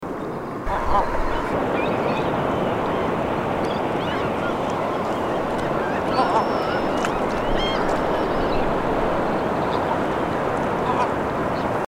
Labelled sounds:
Reddish Egret (Egretta rufescens)
- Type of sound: call
- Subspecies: rufescens
- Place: Bahía la Ventosa, Salina Cruz, Oaxaca, Mexico
- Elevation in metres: 10
- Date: 2015-03-24 16:19